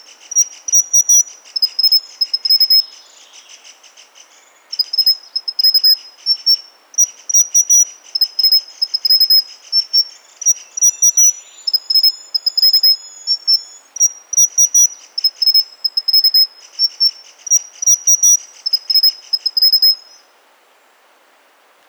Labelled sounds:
Spotted Elachura (Elachura formosa)
- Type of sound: song